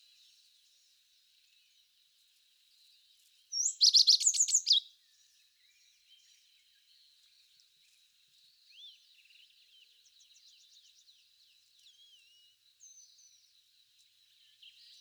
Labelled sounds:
Oaxaca Sparrow (Aimophila notosticta)
- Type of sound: song
- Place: San Agustín Etla, San Agustín Etla, Oaxaca, Mexico
- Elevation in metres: 1800
- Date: 2023-05-06 06:41